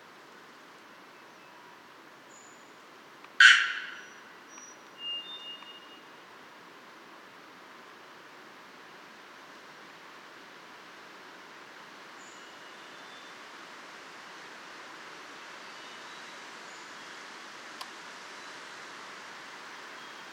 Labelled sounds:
Three-wattled Bellbird (Procnias tricarunculatus)
- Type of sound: song